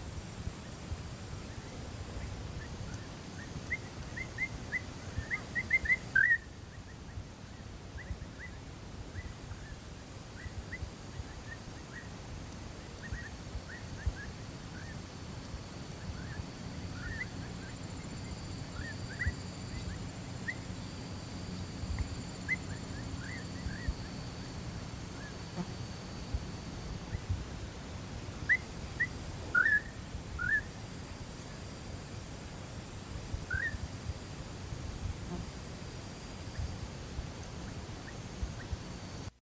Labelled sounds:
Least Nighthawk (Chordeiles pusillus)
- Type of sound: Single notes and purring churrs